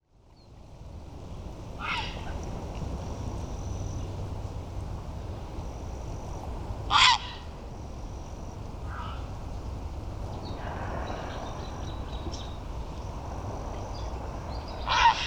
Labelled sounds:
Grey Heron (Ardea cinerea)
- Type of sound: flight call
- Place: Corigliano-Rossano, Province of Cosenza, Calabria, Italy
- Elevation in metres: 0
- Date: 2023-09-30 09:47
- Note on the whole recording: A group of 24 individuals in flight, perhaps migrating